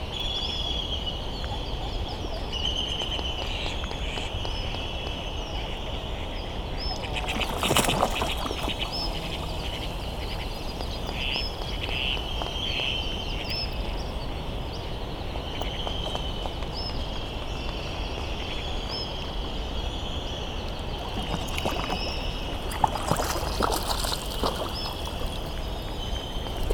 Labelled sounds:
Laysan Duck (Anas laysanensis)
- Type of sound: call